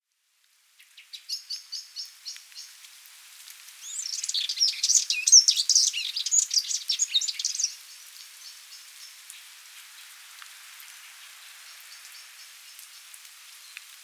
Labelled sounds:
Moltoni's Warbler (Curruca subalpina)
- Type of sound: song
- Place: Olmeto, Corse-du-Sud, Corse, France
- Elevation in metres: 70
- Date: 2018-05-04 06:00